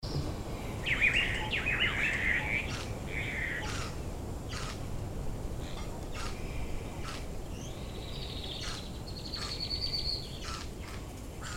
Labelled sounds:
Retz's Helmetshrike (Prionops retzii)
- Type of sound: begging call
- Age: juvenile
- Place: Hoedspruit, South Africa
- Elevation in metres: 550
- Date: 2019-09-14 08:30
- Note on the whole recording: Juvenile calling while begging for food from adult. An adult calls once at the beginning of the recording